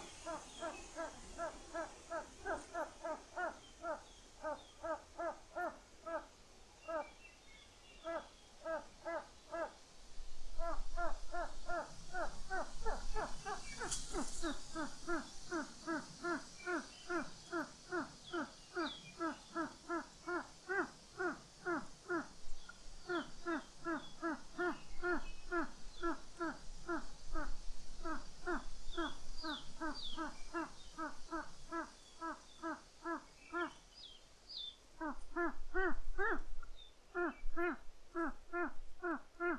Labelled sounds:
Sharp-tailed Grouse (Tympanuchus phasianellus)
- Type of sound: call
- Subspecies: caurus
- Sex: female
- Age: juvenile
- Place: Yukon, Unorganized (near Pelly Crossing), Yukon, Yukon Territory, Canada
- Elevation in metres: 650
- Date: 2018-06-16 00:45
- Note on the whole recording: Discussed ID with a colleague from Environment Yukon. Appears to be a Sharp-tailed Grouse hen with chicks